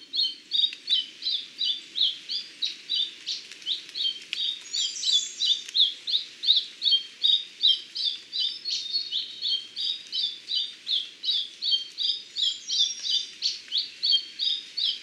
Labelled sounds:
Mountain Thrush (Turdus plebejus)
- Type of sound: song